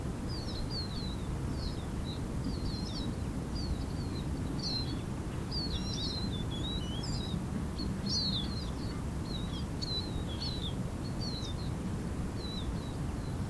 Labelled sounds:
Eurasian Siskin (Spinus spinus)
- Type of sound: flight call
- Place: Tessenderlo, Limburg, Vlaanderen, Belgium
- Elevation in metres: 30
- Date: 2017-10-13 07:30